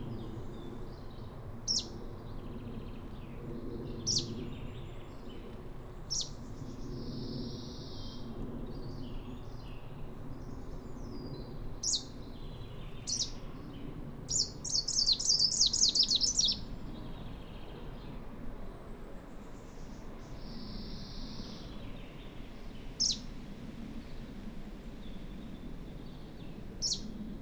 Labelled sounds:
Greenish Warbler (Phylloscopus trochiloides)